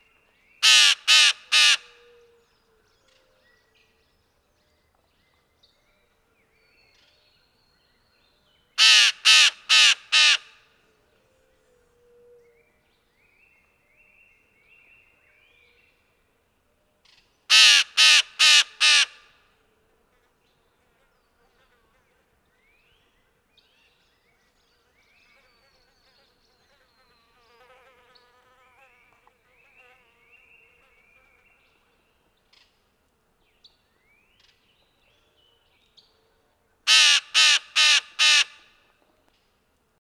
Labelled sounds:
Purplish-backed Jay (Cyanocorax beecheii)
- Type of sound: call